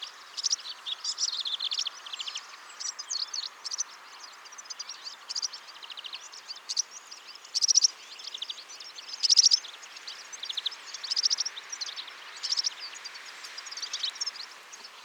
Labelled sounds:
European Serin (Serinus serinus)
- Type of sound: flight call
- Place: Lège-Cap-Ferret, Gironde, Nouvelle-Aquitaine, France
- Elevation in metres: 10
- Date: 2019-10-21 09:00